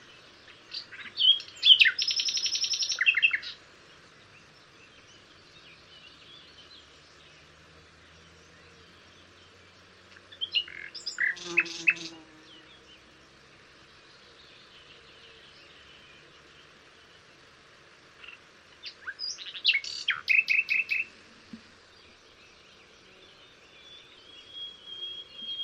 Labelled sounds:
Common Nightingale (Luscinia megarhynchos)
- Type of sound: song